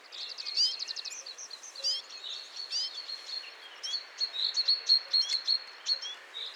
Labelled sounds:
Citril Finch (Carduelis citrinella)
- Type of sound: flight call
- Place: Le Reposoir, Haute-Savoie, Auvergne-Rhône-Alpes, France
- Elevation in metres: 1800
- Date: 2020-06-06 17:00